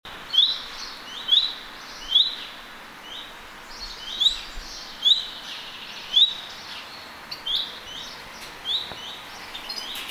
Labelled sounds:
Common Redstart (Phoenicurus phoenicurus)
- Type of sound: alarm call, call
- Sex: female, male
- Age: adult
- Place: Chalon-sur-Saône, Saône-et-Loire, Bourgogne-Franche-Comté, France
- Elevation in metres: 180
- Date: 2020-06-07 08:00